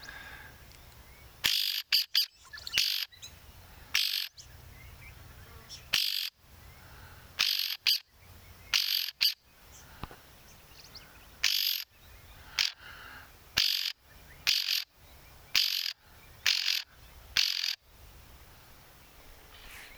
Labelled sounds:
Gurney's Sugarbird (Promerops gurneyi)
- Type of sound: alarm call